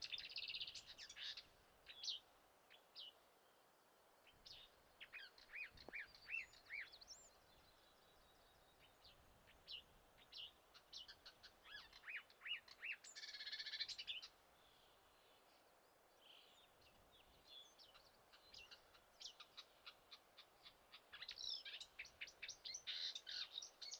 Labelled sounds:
Marsh Warbler (Acrocephalus palustris)
- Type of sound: song